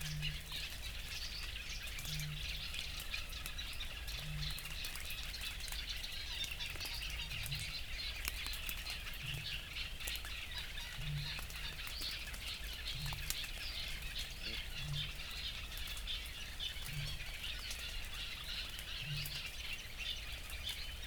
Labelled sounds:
Eurasian Bittern (Botaurus stellaris)
- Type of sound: song